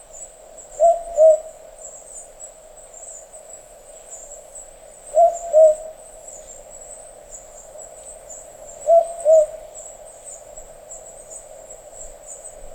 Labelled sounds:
Australian Boobook (Ninox boobook)
- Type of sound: call
- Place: O'Reilly, Scenic Rim Regional, Queensland, Australia
- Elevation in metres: 900
- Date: 2017-01-10 01:00
- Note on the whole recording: Typical advertising call. Bird calling from Hoop Pine at Green Mountains campground